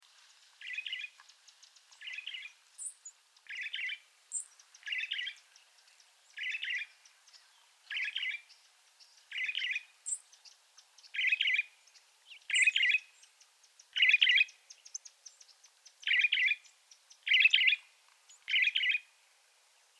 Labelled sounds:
Crissal Thrasher (Toxostoma crissale)
- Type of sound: call
- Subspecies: crissale
- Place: San Bernardino National Wildlife Refuge, Cochise County, Arizona, United States
- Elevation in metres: 1100
- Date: 2019-12-20 08:34
- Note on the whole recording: calling from a semi-exposed perch on top of a 5 m mesquite; sunny, calm, cold morning; stopped at the end